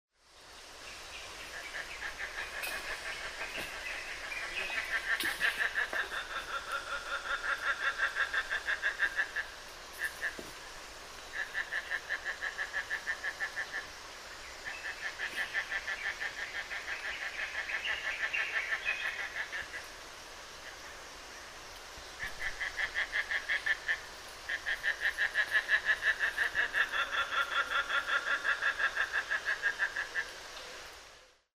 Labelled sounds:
Piping Hornbill (Bycanistes fistulator)